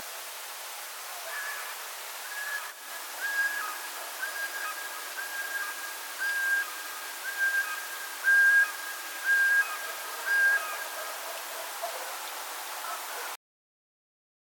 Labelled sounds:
Great Spotted Cuckoo (Clamator glandarius)
- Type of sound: nocturnal flight call
- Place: Solsonès (near Solsona), Lleida, Catalunya, Spain
- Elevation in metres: 700
- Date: 2021-03-23 01:00